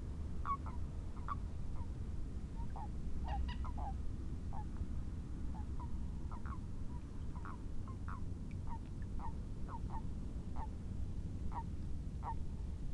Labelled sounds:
Common Toad (Bufo bufo)
- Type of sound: advertisement call